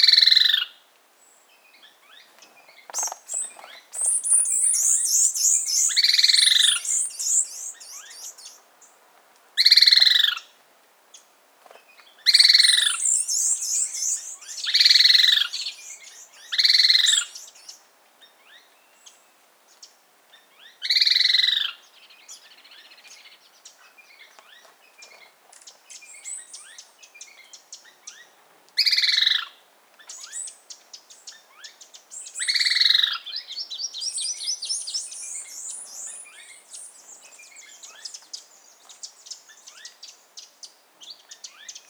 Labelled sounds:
Perija Tapaculo (Scytalopus perijanus)
- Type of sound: song